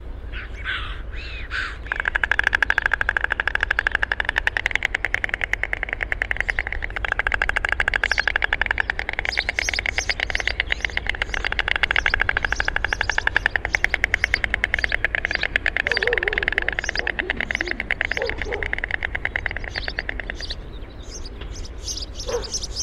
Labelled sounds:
White Stork (Ciconia ciconia)
- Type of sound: Bill clapping
- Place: Biebrza Marshes, Wólka Piaseczna, Poland
- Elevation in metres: 110
- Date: 2011-05-14 11:00